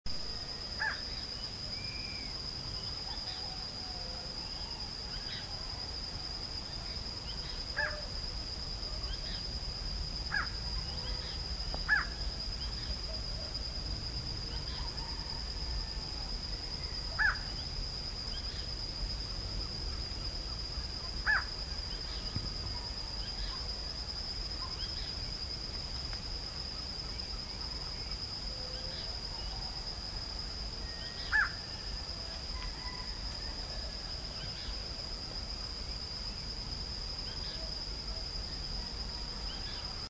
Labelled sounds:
Bar-crested Antshrike (Thamnophilus multistriatus)
- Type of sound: call
- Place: vereda La Unión, Quipile, Cundinamarca, Colombia
- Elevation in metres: 1400
- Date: 2009-08-31 06:40